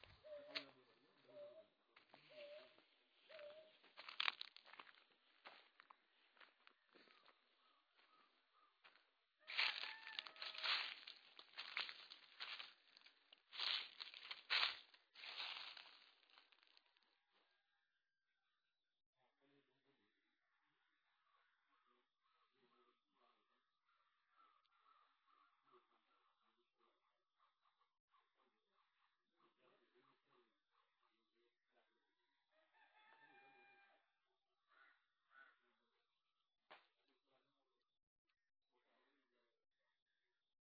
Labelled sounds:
Brown Hawk-Owl (Ninox scutulata)
- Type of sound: call
- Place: Langda Amba, Khargone, Madhya Pradesh, India
- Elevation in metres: 700
- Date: 2018-02-23